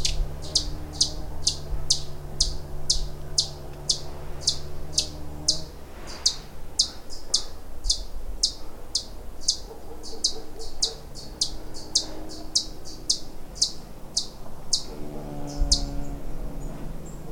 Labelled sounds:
Sparkling Violetear (Colibri coruscans)
- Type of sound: call